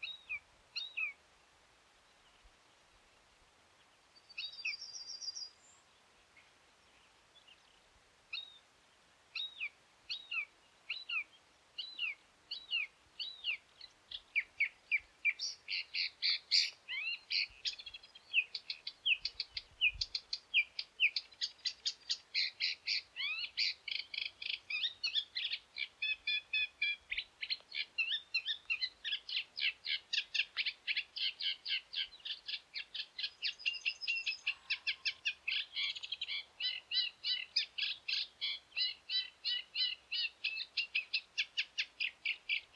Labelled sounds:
Eurasian Reed Warbler (Acrocephalus scirpaceus)
- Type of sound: song